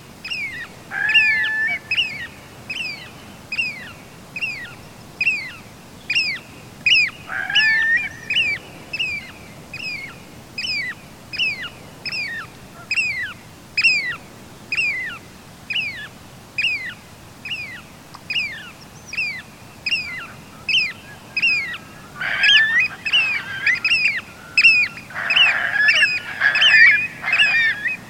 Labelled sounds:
Eurasian Oystercatcher (Haematopus ostralegus)
- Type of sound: call